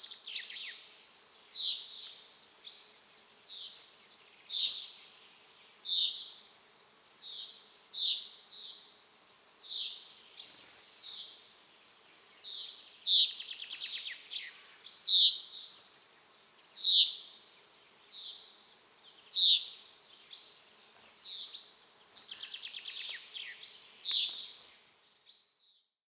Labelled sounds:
Common Chaffinch (Fringilla coelebs)
- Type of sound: call